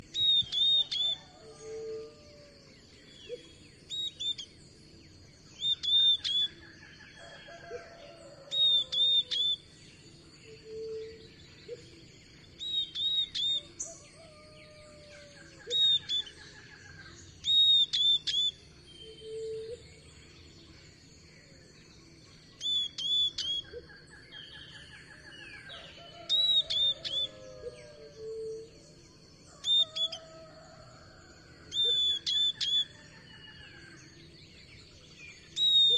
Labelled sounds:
Southern Beardless Tyrannulet (Camptostoma obsoletum)
- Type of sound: song
- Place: Hotel Tinamú Birding Nature Reserve, Colombia
- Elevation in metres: 1000
- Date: 2016-08-19 07:30